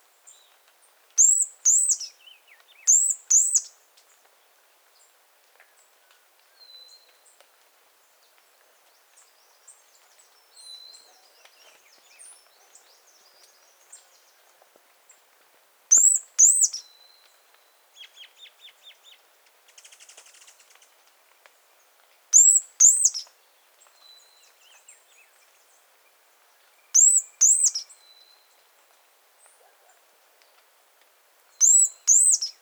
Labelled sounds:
Tawny-rumped Tyrannulet (Phyllomyias uropygialis)
- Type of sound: song
- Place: Las Palmas, Amazonas, Peru
- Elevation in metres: 3200
- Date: 2023-11-30 08:30